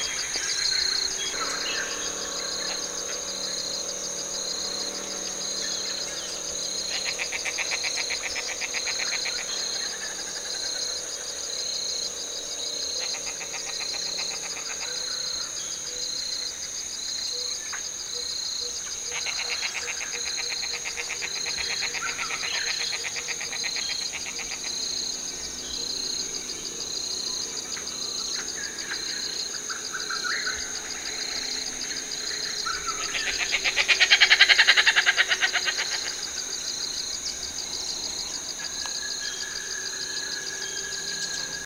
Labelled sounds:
Piping Hornbill (Bycanistes fistulator)
- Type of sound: song